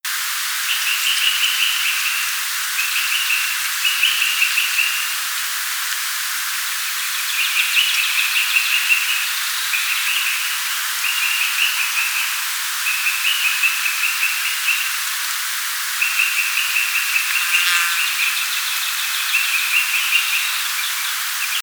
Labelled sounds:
Eurasian Nuthatch (Sitta europaea)
- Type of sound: call
- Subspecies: asiatica
- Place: Baikal Ringing Station, Tankhoy, Irkutsk, Russian Federation
- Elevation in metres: 440
- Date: 2018-06-09 13:58